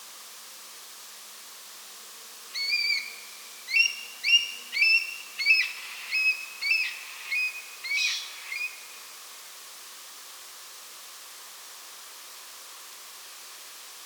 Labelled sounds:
Eurasian Stone-curlew (Burhinus oedicnemus)
- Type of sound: nocturnal flight call
- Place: Premià de Mar, Spain
- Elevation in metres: 0
- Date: 2021-11-08 23:30